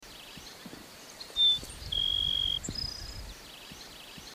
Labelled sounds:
Grassland Sparrow (Ammodramus humeralis)
- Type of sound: song
- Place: Juiz de Fora, Minas Gerais, Brazil
- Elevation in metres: 700
- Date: 2013-12-27 10:30